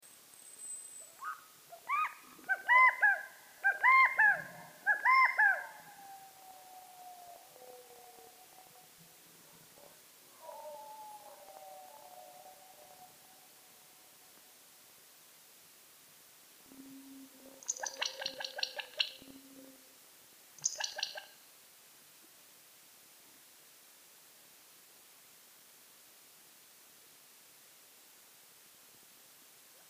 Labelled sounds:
California Quail (Callipepla californica)
- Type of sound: call, song
- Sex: male, uncertain
- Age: adult
- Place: Jaraguay, Ensenada, Baja California, Mexico
- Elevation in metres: 700
- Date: 2021-04-19 05:59
- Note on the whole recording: countersinging to others up and down the wash; also frequent calls; seemingly in pairs, but otherwise in large covies the rest of the morning; subspecies a mess, near plumbea/decolorata border, putting it as californica/achrustera border in terms of IOC